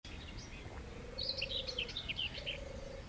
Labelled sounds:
European Turtle Dove (Streptopelia turtur)
- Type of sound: song
- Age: adult
- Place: Breisgau-Hochschwarzwald (near Ihringen), Freiburg, Baden-Württemberg, Germany
- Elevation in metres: 240
- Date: 2021-06-27 11:34
- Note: habitat wineyard; recording device Sony PCM A10 no filtering